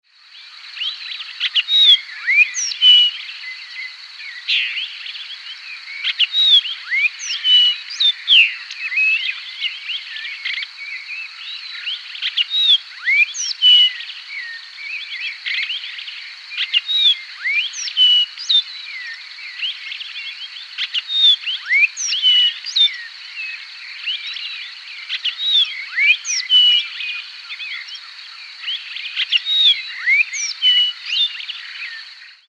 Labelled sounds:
Variable Oriole (Icterus pyrrhopterus)
- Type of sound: song
- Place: Reserva Arroyo Blanco, Amambay, Paraguay
- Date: 2000-10-31